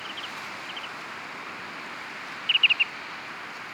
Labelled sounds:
Ruddy Turnstone (Arenaria interpres)
- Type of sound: call, flight call
- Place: Île-de-Sein, Finistère, Bretagne, France
- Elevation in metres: 0
- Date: 2019-10-09 01:00